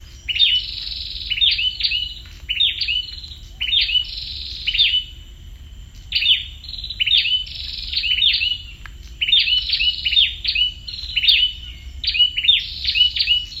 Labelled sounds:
Ashy Tailorbird (Orthotomus ruficeps)
- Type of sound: call, duet, song
- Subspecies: cineraceus
- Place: Sungei Buloh Wetland Reserve, Singapore
- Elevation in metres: 0
- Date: 2022-06-09 07:30